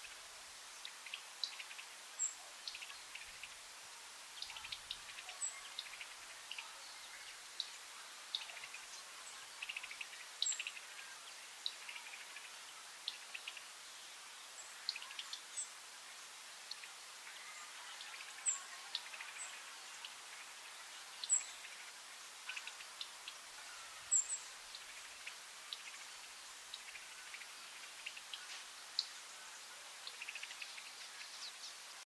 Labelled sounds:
European Robin (Erithacus rubecula)
- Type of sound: call